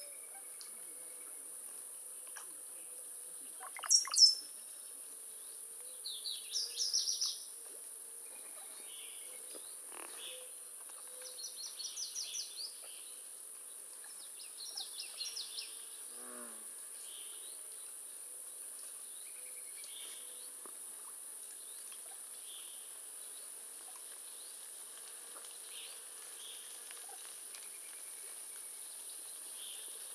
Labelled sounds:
Brown-headed Cowbird (Molothrus ater)
- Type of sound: song